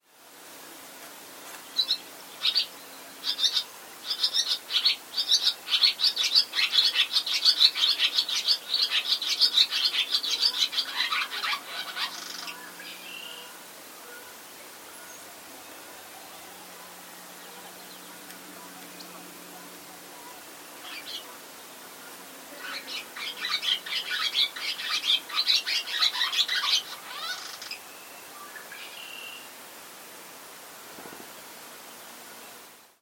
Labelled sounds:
Barn Swallow (Hirundo rustica)
- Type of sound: song
- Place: Foam Lake No. 276 (near Leslie), Division No. 10, Saskatchewan, Canada
- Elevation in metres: 550
- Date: 2013-05-19 20:09